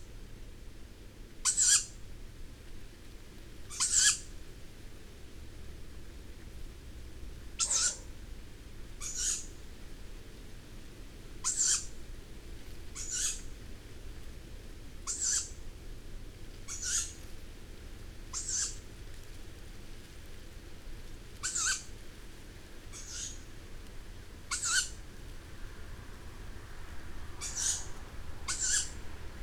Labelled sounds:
Tawny Owl (Strix aluco)
- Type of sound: call